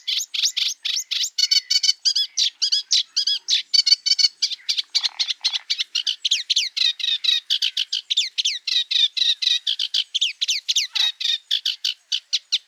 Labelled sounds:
Eurasian Reed Warbler (Acrocephalus scirpaceus)
- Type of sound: song